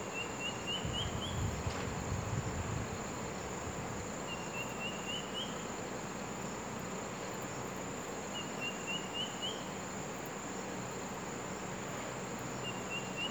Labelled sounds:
Fork-tailed Drongo-Cuckoo (Surniculus dicruroides)
- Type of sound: call